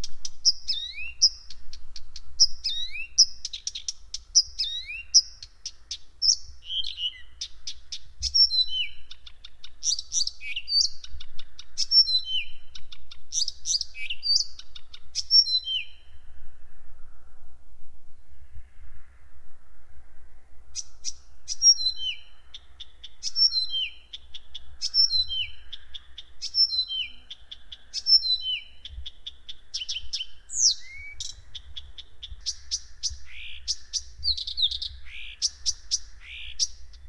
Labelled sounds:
Blyth's Reed Warbler (Acrocephalus dumetorum)